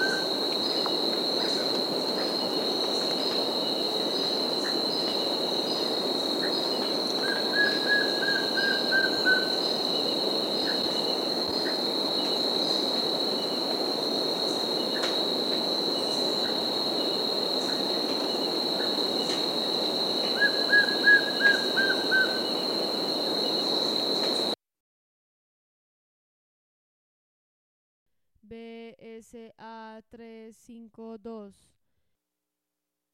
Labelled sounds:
White-streaked Antvireo (Dysithamnus leucostictus)
- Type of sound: song